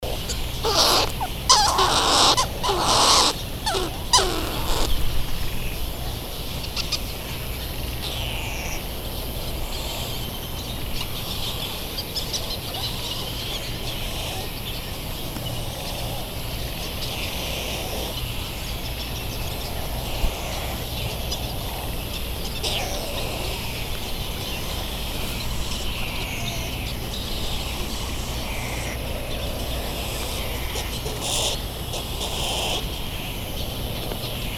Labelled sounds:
Bonin Petrel (Pterodroma hypoleuca)
- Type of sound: call, flight call, song
- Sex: female, male
- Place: Sand Island Midway Atoll, United States
- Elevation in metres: 10
- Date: 2012-03-13 20:00
- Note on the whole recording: Bonin petrel soundscape ... many flight calls ... open mic